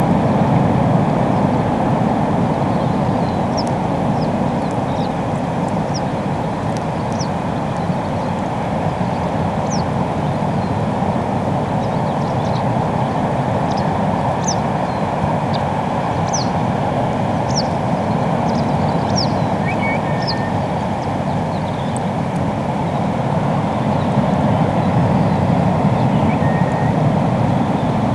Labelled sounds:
Western Yellow Wagtail (Motacilla flava)
- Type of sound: flight call
- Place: Ireland (near Ballyvoge), Cork, County Cork, Ireland
- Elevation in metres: 50
- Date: 2021-09-13 07:30